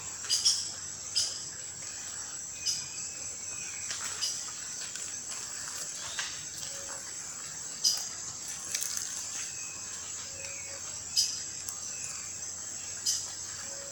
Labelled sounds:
Blue-black Grosbeak (Cyanoloxia cyanoides)
- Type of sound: call
- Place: Pipeline Road, Soberania National Park, Panama
- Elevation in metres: 70
- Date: 2020-08-06 07:32